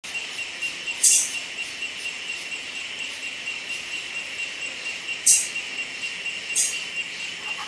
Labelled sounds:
Swallow Tanager (Tersina viridis)
- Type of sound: song
- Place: Pirenópolis. Fazenda Vagafogo, Brazil
- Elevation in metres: 750
- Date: 2018-10-12 8:49
- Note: As única aves que avistamos no local foram 2 saís andorinhas (Tersina viridis) em interação agonística parecendo que estavam disputando uma fêmea ou um lugar para fazer o ninho. The only birds that we saw in the place were 2 Swallow Tanager (Tersina viridis) in agonistic interaction appearing that they were disputing a female or a place to make the nest